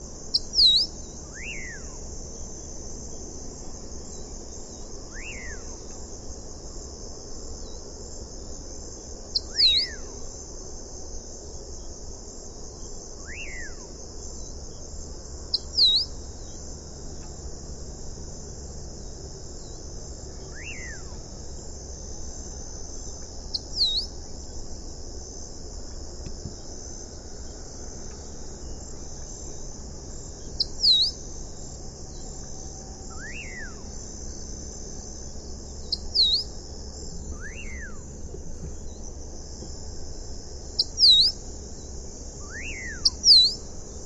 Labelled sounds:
Spot-tailed Nightjar (Hydropsalis maculicaudus)
- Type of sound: song
- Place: Minatitlan, refineria de SAnta Alejandrina, Veracruz, Mexico
- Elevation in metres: 40
- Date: 2016-04-18 06:00